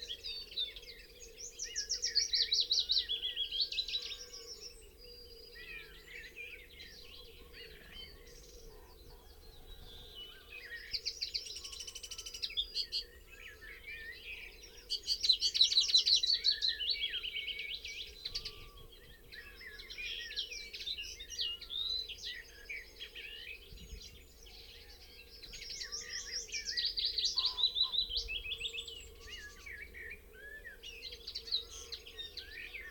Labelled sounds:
Willow Warbler (Phylloscopus trochilus)
- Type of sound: song